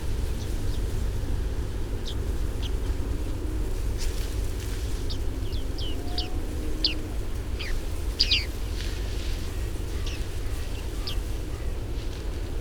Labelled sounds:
Bearded Reedling (Panurus biarmicus)
- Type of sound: call
- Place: Suffolk Coastal District (near Saxmundham), Suffolk, England, United Kingdom
- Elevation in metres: 0
- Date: 2012-09-12 07:43